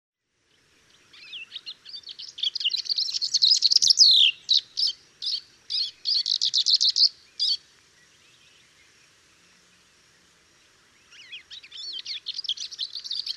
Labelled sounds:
Cape Grassbird (Sphenoeacus afer)
- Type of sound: song
- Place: Kurisa Moya, Tzaneen, Limpopo, South Africa
- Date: 2013-02-05 17:00